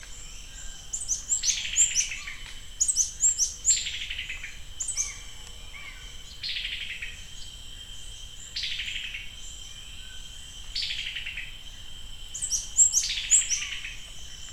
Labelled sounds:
White-bellied Emerald (Chlorestes candida)
- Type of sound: song
- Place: La Jungla, Los Tuxtlas, Vera Cruz, Mexico
- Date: 2003-04-05 18:00
- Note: ID certainty 90%. (Archiv. tape 161 side A track 17 seq. B)